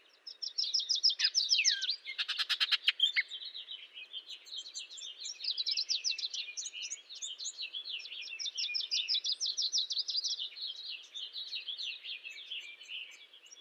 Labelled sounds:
Bullock's Oriole (Icterus bullockii)